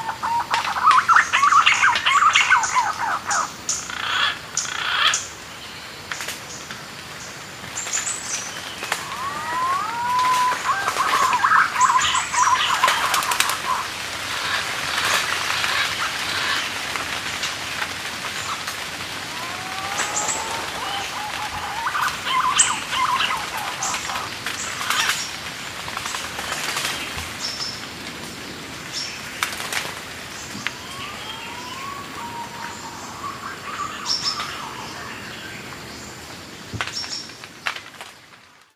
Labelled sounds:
Pink-necked Green Pigeon (Treron vernans)
- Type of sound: call